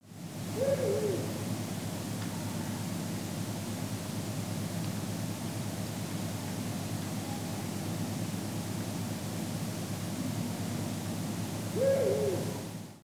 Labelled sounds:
Eurasian Eagle-Owl (Bubo bubo)
- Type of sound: song
- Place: Cordes-sur-Ciel, Tarn, Occitanie, France
- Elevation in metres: 280
- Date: 2020-11-08 03:50